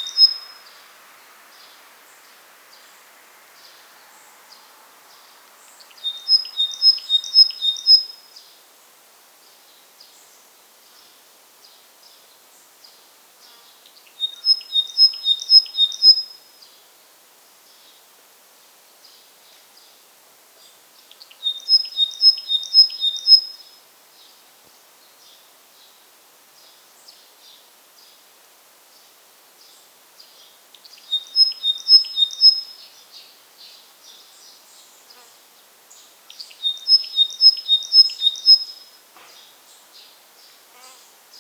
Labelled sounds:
Forest Wagtail (Dendronanthus indicus)
- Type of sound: song